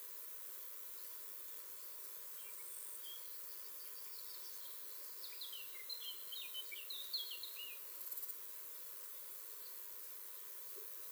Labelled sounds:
Eurasian Blackcap (Sylvia atricapilla)
- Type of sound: song